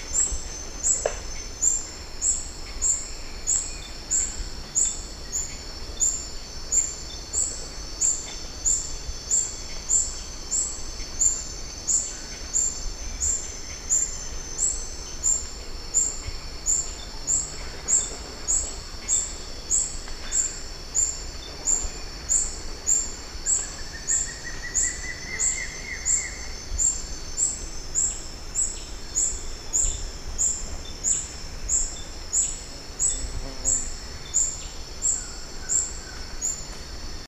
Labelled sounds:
Needle-billed Hermit (Phaethornis philippii)
- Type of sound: call